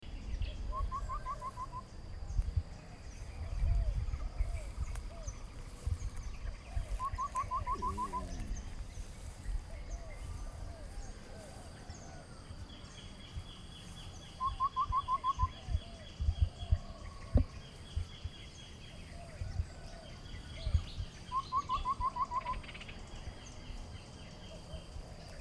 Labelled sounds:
Crescent-chested Babbler (Cyanoderma melanothorax)
- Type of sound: call
- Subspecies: baliense
- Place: Bedugul, Tabanan, Bali, Indonesia
- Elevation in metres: 1400
- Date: 2017-03-19 08:00
- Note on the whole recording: 2 birds answering each other in bushes